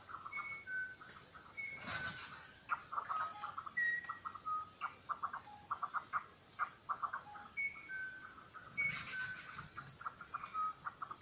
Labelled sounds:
Song Wren (Cyphorhinus phaeocephalus)